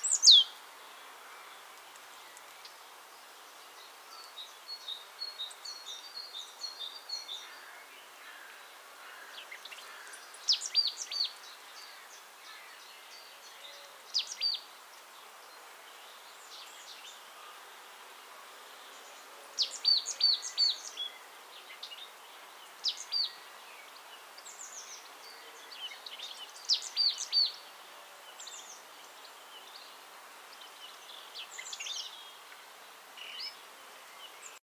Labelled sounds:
Marsh Tit (Poecile palustris)
- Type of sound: call